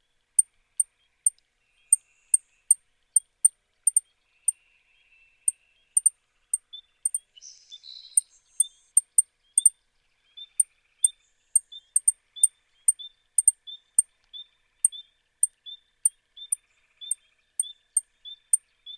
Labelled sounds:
LeConte's Sparrow (Ammospiza leconteii)
- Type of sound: call